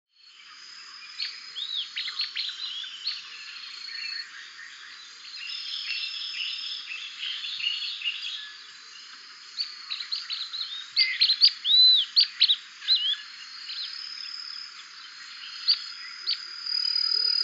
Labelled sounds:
Little Bee-eater (Merops pusillus)
- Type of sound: song
- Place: Shakawe River Lodge area, Botswana
- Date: 2016-11-20 17:00